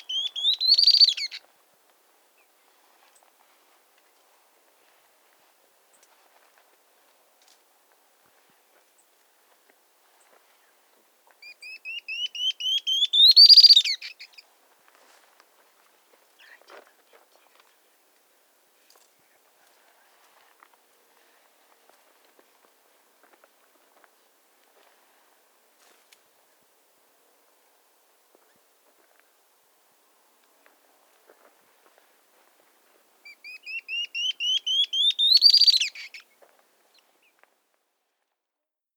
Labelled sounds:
Perija Thistletail (Asthenes perijana)
- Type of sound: song